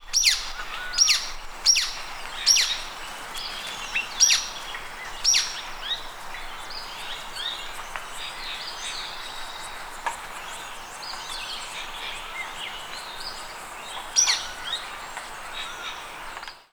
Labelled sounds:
Golden-crowned Flycatcher (Myiodynastes chrysocephalus)
- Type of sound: call
- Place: Napo: 'Cabañas San Isidro', 1-2 km SW Cosanga, Ecuador
- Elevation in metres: 2100
- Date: 2024-03-09 06:17